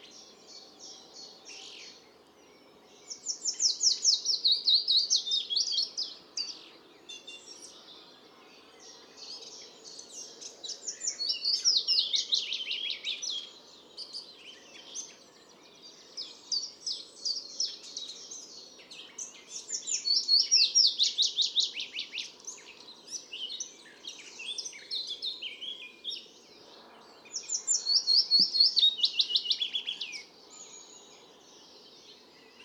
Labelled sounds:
Willow Warbler (Phylloscopus trochilus)
- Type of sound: song